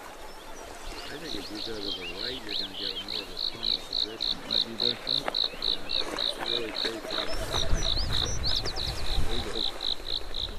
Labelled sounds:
Bluethroat (Luscinia svecica)
- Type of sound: song